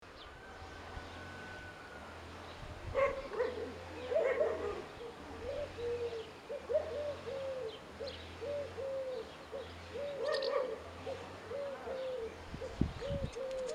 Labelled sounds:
Barn Swallow (Hirundo rustica)
- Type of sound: call
- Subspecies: rustica
- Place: Toky, Pidvolochys'kyi district, Ternopil's'ka oblast, Ukraine
- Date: 2017-05-16 19:14